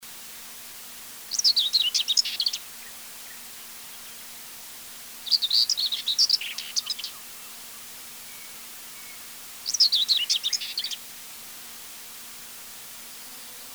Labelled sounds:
Common Whitethroat (Curruca communis)
- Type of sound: song
- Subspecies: communis
- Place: Hallands Väderö, Sweden
- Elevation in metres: 5
- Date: 2016-05-19 06:54